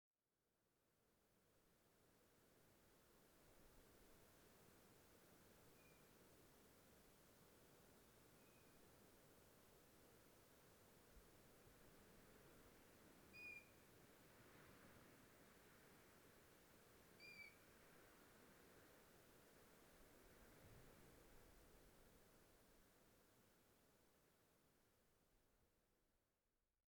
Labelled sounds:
European Golden Plover (Pluvialis apricaria)
- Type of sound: nocturnal flight call
- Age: adult
- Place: Rùm, Highland Council, Scotland, United Kingdom
- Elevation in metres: 10
- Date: 2022-03-18 05:11